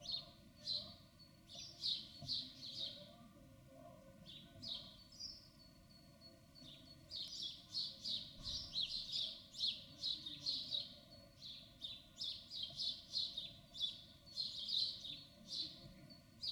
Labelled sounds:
House Sparrow (Passer domesticus)